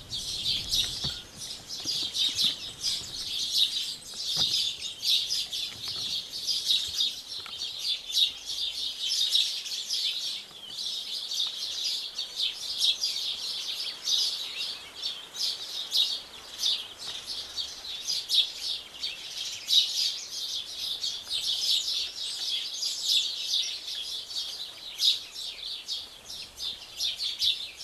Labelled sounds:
House Sparrow (Passer domesticus)